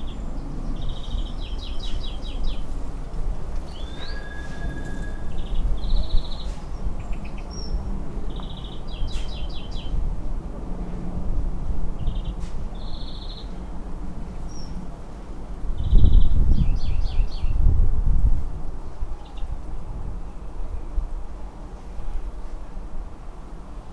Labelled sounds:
European Greenfinch (Chloris chloris)
- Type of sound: song